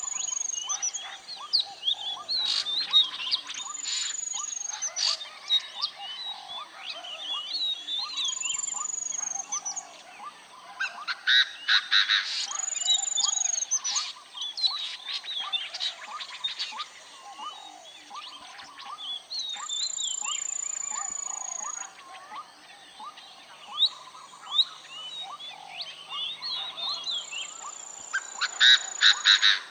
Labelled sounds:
Indochinese Bush Lark (Mirafra erythrocephala)
- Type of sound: song